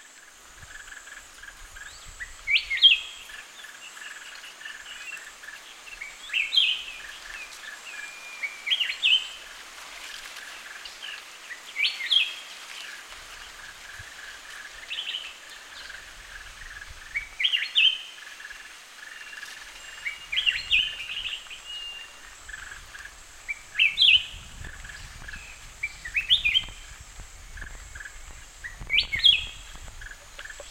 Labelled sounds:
Black-crested Bulbul (Rubigula flaviventris)